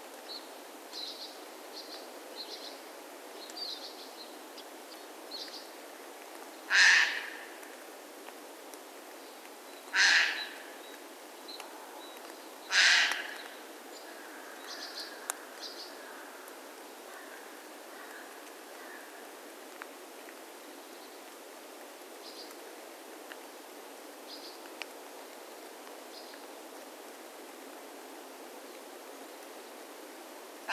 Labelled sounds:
Eurasian Jay (Garrulus glandarius)
- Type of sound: call